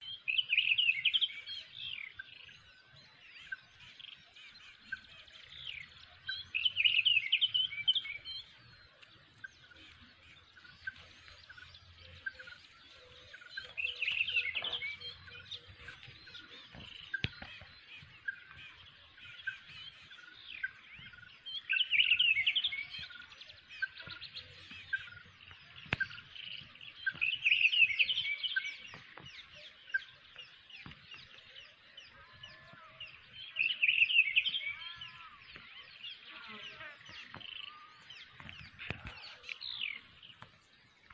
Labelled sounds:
Sombre Greenbul (Andropadus importunus)
- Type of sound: call, song
- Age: adult
- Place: Mandegee farm, oloitoktok, Kenya
- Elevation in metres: 1500
- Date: 2020-12-06 11:52
- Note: bird on top of a small tree giving an introductory call then a song